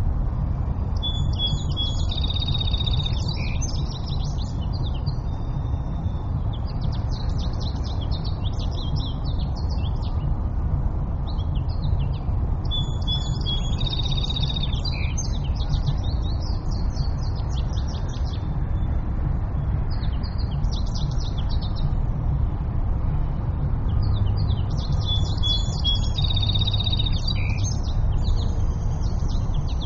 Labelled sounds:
Song Sparrow (Melospiza melodia)
- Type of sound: song